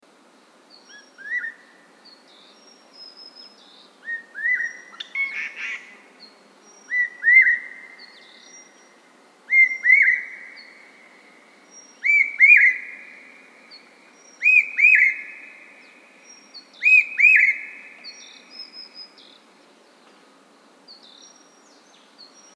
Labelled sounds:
Large Hawk-Cuckoo (Hierococcyx sparverioides)
- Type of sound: song
- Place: Mishmi Hills, rd up to Muyudia hotel, Arunachal Pradesh, India
- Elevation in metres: 1500
- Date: 2013-04-09 16:00
- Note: Full song series